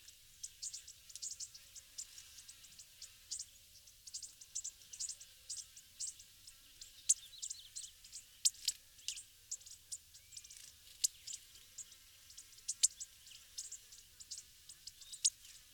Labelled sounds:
American Bushtit (Psaltriparus minimus)
- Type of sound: call